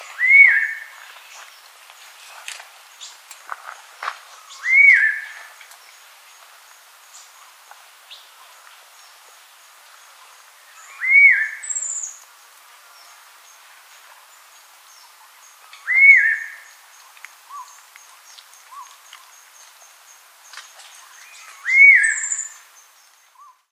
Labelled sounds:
Assam Laughingthrush (Trochalopteron chrysopterum)
- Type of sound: song
- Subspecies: erythrolaemum
- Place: Mount Victoria, Myanmar
- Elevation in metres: 2800
- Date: 2012-12-10 10:30